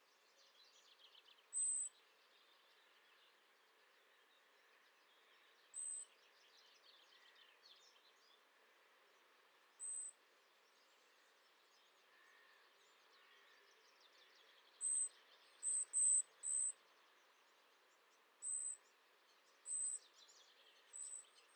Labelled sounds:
Goldcrest (Regulus regulus)